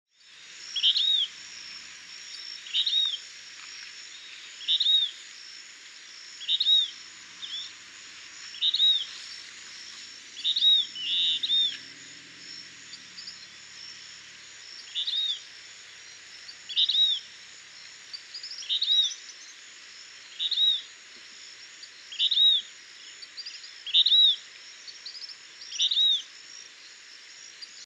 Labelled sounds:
Yellow-bellied Elaenia (Elaenia flavogaster)
- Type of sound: dawn song
- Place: Weg naar Zee, Paramaribo, Suriname
- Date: 2016-03-14